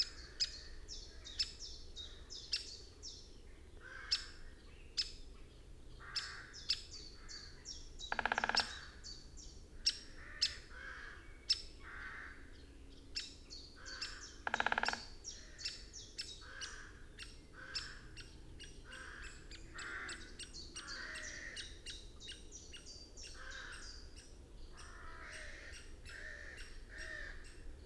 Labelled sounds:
Great Spotted Woodpecker (Dendrocopos major)
- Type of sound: call, drumming
- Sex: male
- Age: juvenile
- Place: Ryedale District (near West Heslerton), North Yorkshire, England, United Kingdom
- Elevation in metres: 170
- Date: 2014-06-13 06:25
- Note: Great spotted woodpecker... soundscape near nest ... not filtered ... parabolic